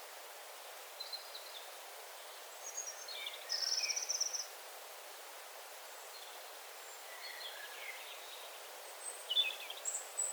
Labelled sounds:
European Robin (Erithacus rubecula)
- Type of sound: song